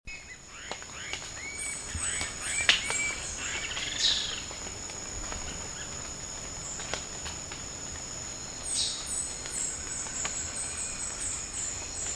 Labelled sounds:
Bronzy Jacamar (Galbula leucogastra)
- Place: PNN Chiribiquete, cunaré- Amú, Colombia
- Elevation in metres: 350
- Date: 2001-01-02